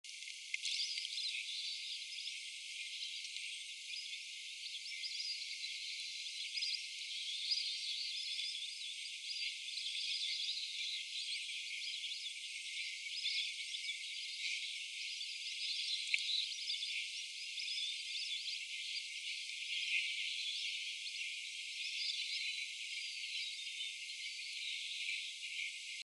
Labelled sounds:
Lesser Whistling Duck (Dendrocygna javanica)
- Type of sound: flight call
- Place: Sayung, Kabupaten Demak, Jawa Tengah, Indonesia
- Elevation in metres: 0
- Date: 2006-06-18 10:00
- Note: flock more than 100 birds, flight off shore